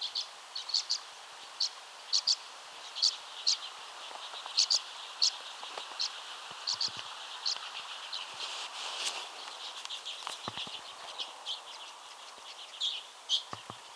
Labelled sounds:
Common Redpoll (Acanthis flammea)